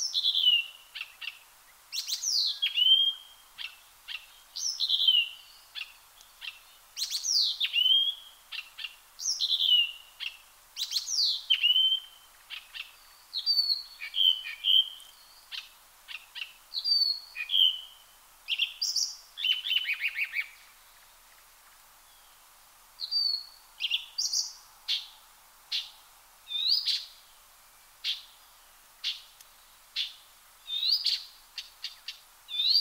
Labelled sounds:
Blyth's Reed Warbler (Acrocephalus dumetorum)